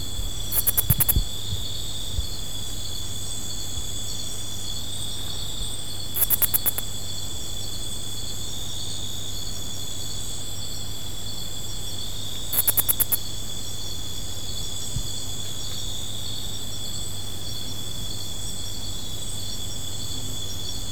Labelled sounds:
Pacific Ducetia (Ducetia japonica)
- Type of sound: calling song
- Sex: male
- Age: adult
- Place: Queensland, Daintree (Cape Tribulation) National Park: Lync Heaven, Australia
- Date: 1997-10-31
- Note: Filename: duja9707.wav; tape: Fuji JP-IIx IECII/TypeII High (CrO2); tape no.: S4/1997; oder CH4148.; night